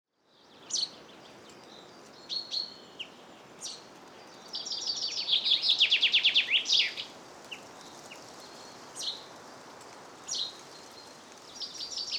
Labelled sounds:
Common Chaffinch (Fringilla coelebs)
- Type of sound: call, song
- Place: Kolochava, Mizhhirs'kyi district, Zakarpattia Oblast, Ukraine
- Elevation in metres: 1300
- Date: 2023-05-11 13:55
- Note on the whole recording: High-pass filtered. ls12 + esm aom5024